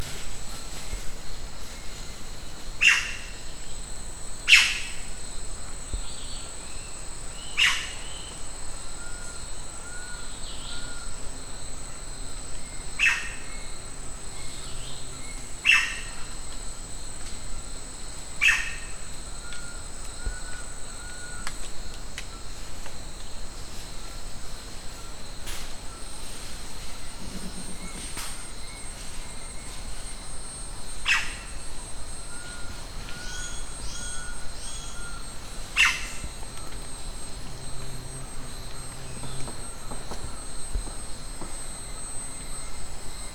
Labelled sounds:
Red-rumped Cacique (Cacicus haemorrhous)
- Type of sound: call
- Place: Los Indios, Pando, BO, Bolivia
- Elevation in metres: 150
- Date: 2005-10-12 08:50
- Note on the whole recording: Habitat: Tall riverine forest. Weather: Clear, humid. Perch height: 15m. Distance to observer: 40m. Id-ed by: Sight. Sex of main vocalizer: M. Number vocalizing: 1